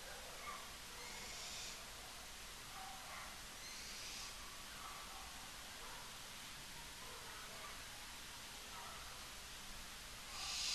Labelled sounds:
Western Barn Owl (Tyto alba)
- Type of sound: begging call